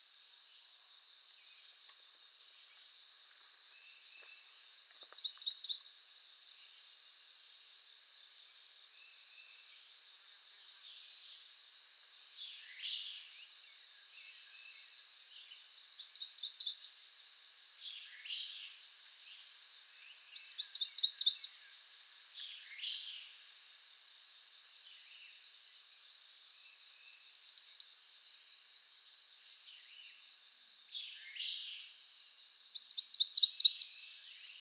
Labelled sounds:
American Redstart (Setophaga ruticilla)
- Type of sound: vesper song